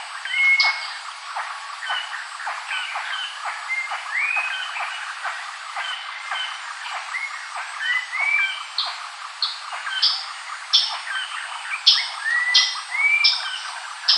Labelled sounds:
Tanzanian Illadopsis (Illadopsis distans)
- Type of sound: song